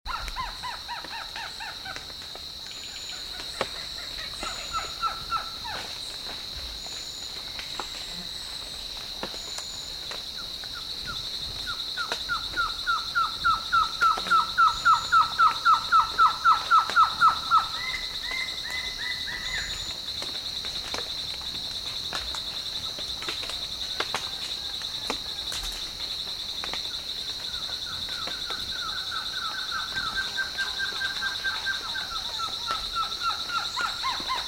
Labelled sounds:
Green-backed Trogon (Trogon viridis)
- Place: PNN Chiribiquete, cunaré- Amú, Colombia
- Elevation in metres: 350
- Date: 2001-01-02